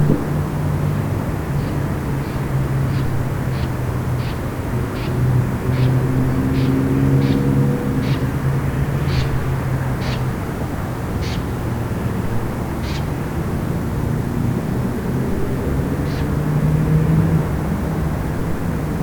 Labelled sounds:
Common Snipe (Gallinago gallinago)
- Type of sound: flight call
- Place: Amersfoort, Amersfoort, Utrecht, Netherlands
- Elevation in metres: 10
- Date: 2019-04-07 00:05